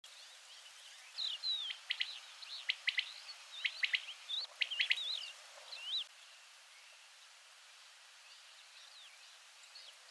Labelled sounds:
Common Quail (Coturnix coturnix)
- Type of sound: song
- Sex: male
- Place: bollullos par del condado, huelva, andalucía, Spain
- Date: 2016-06-25
- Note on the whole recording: Grabado en una linde de olivar